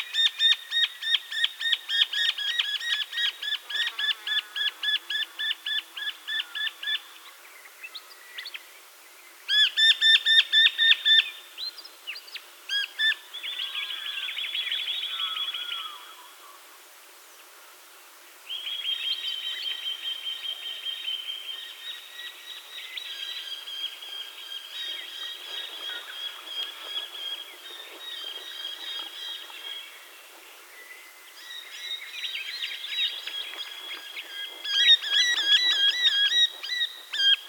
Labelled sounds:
Yellow-throated Miner (Manorina flavigula)
- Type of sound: alarm call